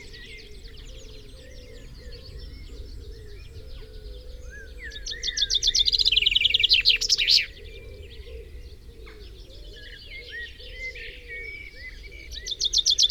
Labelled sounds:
Common Chaffinch (Fringilla coelebs)
- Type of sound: song